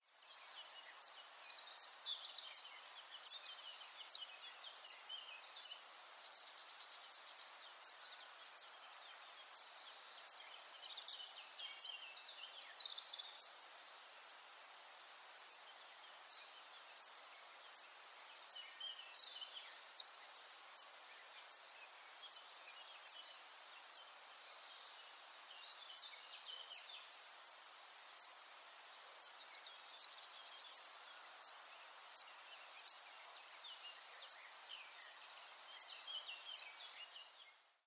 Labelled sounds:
Zitting Cisticola (Cisticola juncidis)
- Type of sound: flight song
- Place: Pinhal da Gelfa (near Vila Praia de Âncora), Caminha, Viana do Castelo, Portugal
- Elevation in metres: 10
- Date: 2021-04-27 09:17